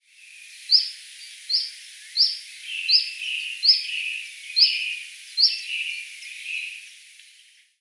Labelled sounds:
Common Chiffchaff (Phylloscopus collybita)
- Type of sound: call, swee(a)
- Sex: male
- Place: Grünkraut-West RV, near Ravensburg, Baden-Württemberg, Germany
- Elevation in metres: 600
- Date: 2017-04-20 19:30